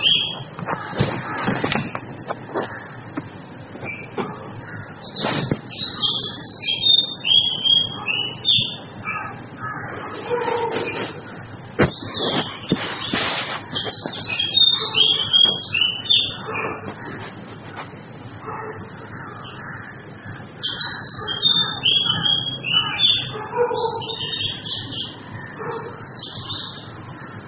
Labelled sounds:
White-spotted Fantail (Rhipidura albogularis)
- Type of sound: song